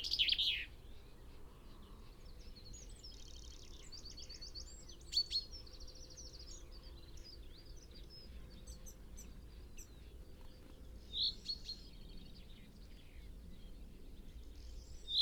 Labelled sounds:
Common Chaffinch (Fringilla coelebs)